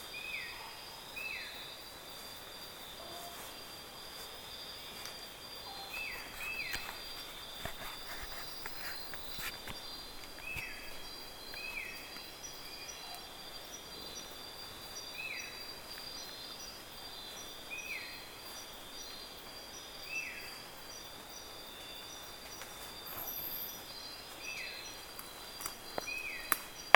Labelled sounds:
Spotted Wood Kingfisher (Actenoides lindsayi)
- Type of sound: call